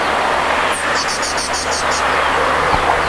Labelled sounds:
Black-faced Grassquit (Melanospiza bicolor)
- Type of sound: song
- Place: Castries, St. Lucia, St Lucia
- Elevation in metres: 45
- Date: 1994-04-26